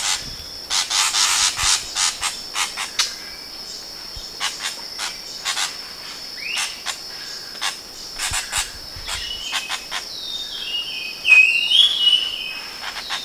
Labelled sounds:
Red-throated Ant Tanager (Habia fuscicauda)
- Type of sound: call